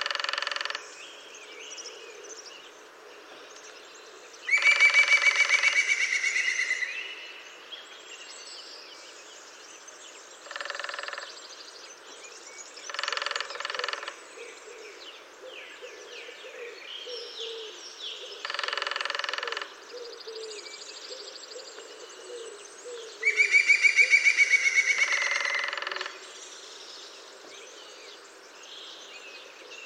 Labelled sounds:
Iberian Green Woodpecker (Picus sharpei)
- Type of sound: song